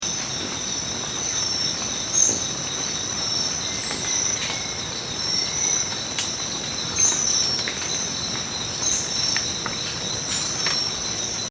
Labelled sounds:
Minute Hermit (Phaethornis idaliae)
- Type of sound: call
- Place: Rio Doce State Park, Minas Gerais, Brazil
- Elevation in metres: 200
- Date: 2007-04-01